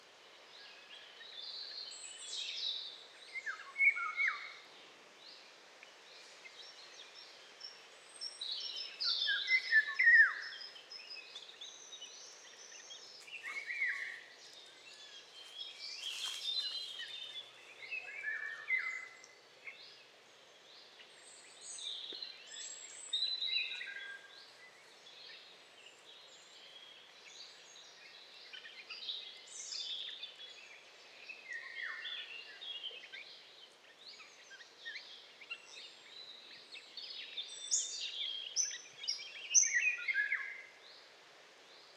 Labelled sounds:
Eurasian Golden Oriole (Oriolus oriolus)
- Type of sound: song
- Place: Rochefort-en-Yvelines, Yvelines, Île-de-France, France
- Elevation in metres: 110
- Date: 2020-05-16 21:00